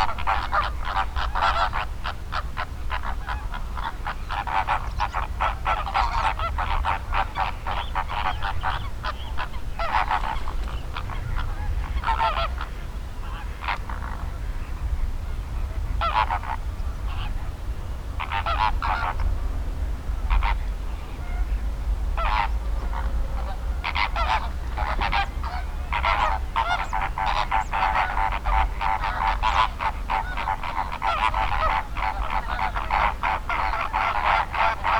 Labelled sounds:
Greater Flamingo (Phoenicopterus roseus)
- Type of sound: call